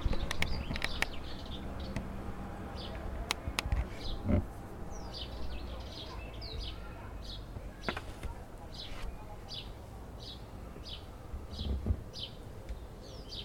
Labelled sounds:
Sardinian Warbler (Curruca melanocephala)
- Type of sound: song